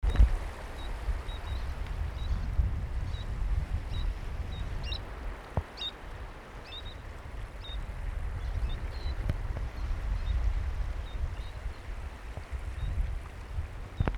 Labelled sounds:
Little Tern (Sternula albifrons)
- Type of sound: call, flight call
- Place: Gdańsk, Poland
- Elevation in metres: 0
- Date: 2019-07-11 12:00